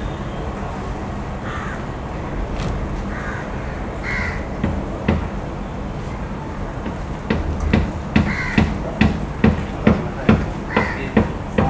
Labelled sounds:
Asian Brown Flycatcher (Muscicapa dauurica)
- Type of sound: call